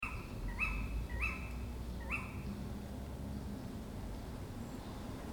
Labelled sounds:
Tawny Owl (Strix aluco)
- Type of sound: call
- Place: Istanbul, Darussafaka, Maslak, Turkey
- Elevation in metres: 20
- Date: 2013-05-17 05:30
- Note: From the tiny woods area from the backyard, it is the first of the only two hearings of the species. See XC244474 for the other